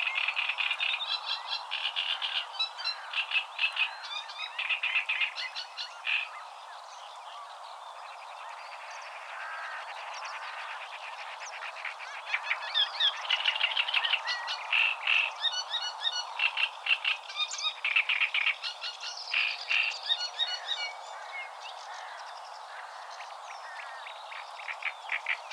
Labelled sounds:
Great Reed Warbler (Acrocephalus arundinaceus)
- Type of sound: song